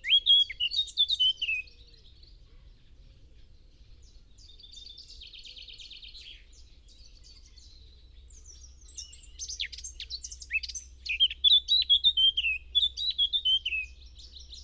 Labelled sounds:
Eurasian Blackcap (Sylvia atricapilla)
- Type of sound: song